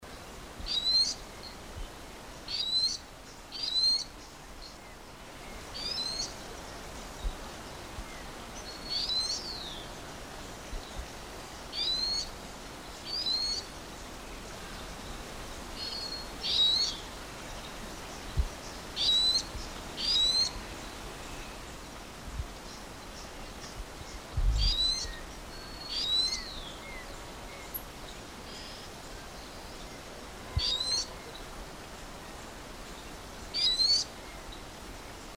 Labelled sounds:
White-banded Tyrannulet (Mecocerculus stictopterus)
- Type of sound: call
- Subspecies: stictopterus
- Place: Finca La Carbonera (canon del rio Toche), Tolima, Colombia
- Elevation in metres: 2900
- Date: 1998-09-25 06:39